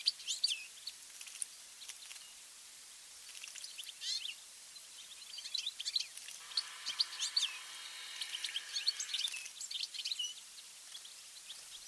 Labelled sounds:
European Goldfinch (Carduelis carduelis)